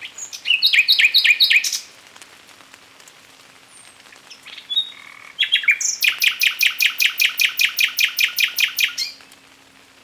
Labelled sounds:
Common Nightingale (Luscinia megarhynchos)
- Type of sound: song